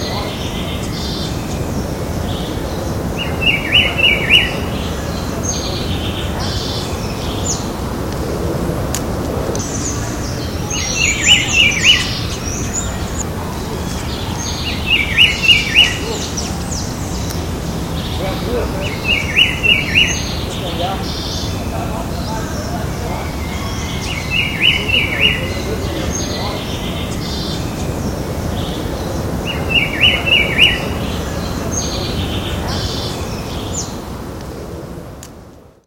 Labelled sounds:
Rufous-browed Peppershrike (Cyclarhis gujanensis)
- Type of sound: song